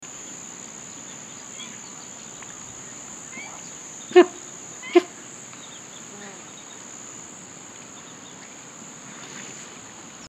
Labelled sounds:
African Sacred Ibis (Threskiornis aethiopicus)
- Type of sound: call
- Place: Lake Manyara National Park, road loop to lake, Babati, Arusha, Tanzania
- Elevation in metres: 950
- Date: 2017-11-01 08:07